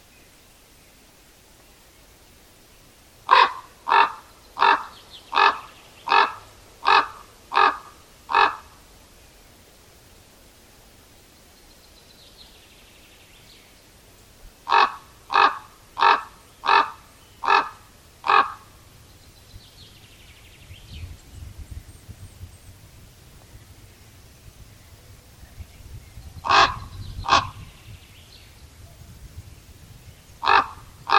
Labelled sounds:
Northern Raven (Corvus corax)
- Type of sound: call